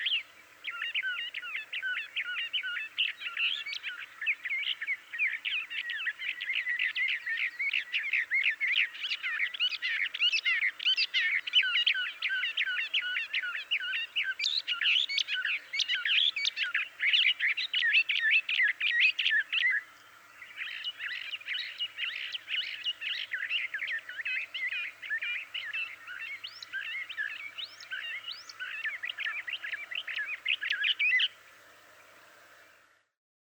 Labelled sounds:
Bendire's Thrasher (Toxostoma bendirei)
- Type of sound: song